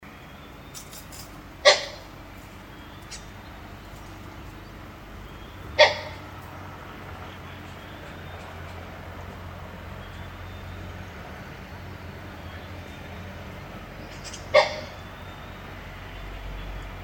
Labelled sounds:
Rufous-necked Hornbill (Aceros nipalensis)
- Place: Lingmethang, Mongar, Bhutan
- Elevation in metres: 1900
- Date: 2021-03-24 11:00